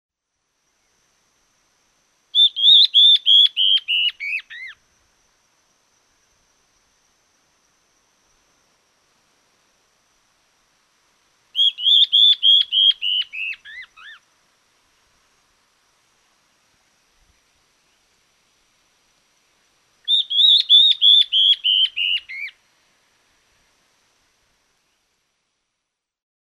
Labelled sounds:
Stripe-backed Antbird (Myrmorchilus strigilatus)
- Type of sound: song
- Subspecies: suspicax
- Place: Este de Formosa, Argentina